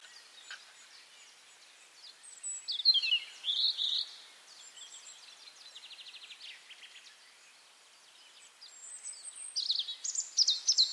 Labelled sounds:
European Robin (Erithacus rubecula)
- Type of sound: song
- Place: Heidenheim (near Sontheim), Stuttgart, Baden-Wurttemberg, Germany
- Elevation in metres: 500
- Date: 2014-03-30 18:30
- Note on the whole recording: same bird as of XC175318, its the second part of record